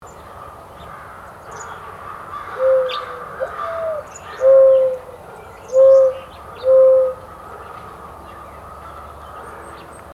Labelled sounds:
Mourning Dove (Zenaida macroura)
- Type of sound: song
- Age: adult
- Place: DeWitt (near East Syracuse), Onondaga County, New York, United States
- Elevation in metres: 130
- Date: 2023-03-06 10:00
- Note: About 10m away in suburban neighborhood